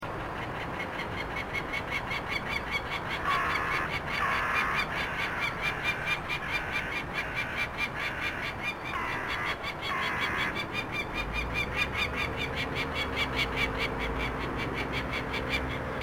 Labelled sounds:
Peregrine Falcon (Falco peregrinus)
- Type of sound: call
- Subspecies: peregrinus
- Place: Walthamstow Reservoirs, London, United Kingdom
- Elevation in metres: 10
- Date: 2019-03-23 14:30